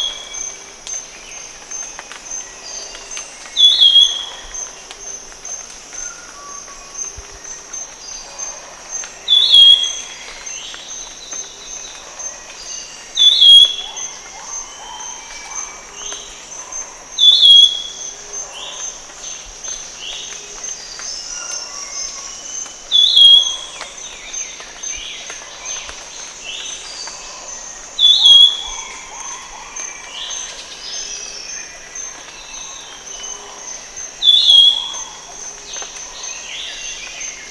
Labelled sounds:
Bornean Black-capped Babbler (Pellorneum capistratoides)
- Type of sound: song